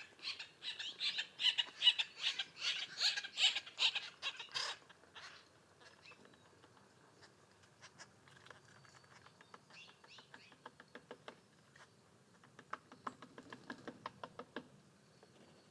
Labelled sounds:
Acorn Woodpecker (Melanerpes formicivorus)
- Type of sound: call